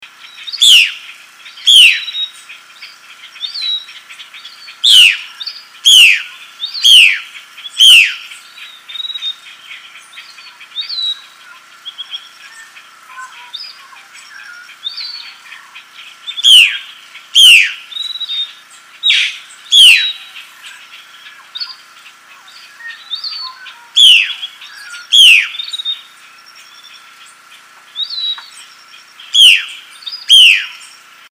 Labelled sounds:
Violaceous Jay (Cyanocorax violaceus)
- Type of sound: call
- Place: Junglaven Lodge, Amazonas, Venezuela
- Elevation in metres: 120
- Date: 2009-03-10